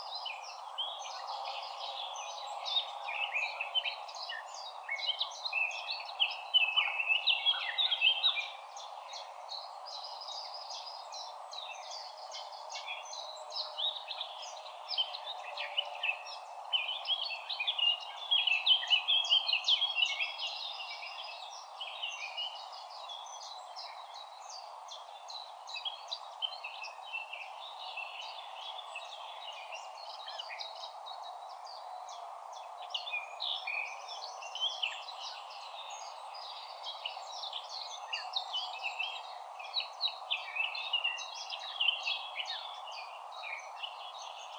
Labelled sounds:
Eurasian Blackcap (Sylvia atricapilla)
- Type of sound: song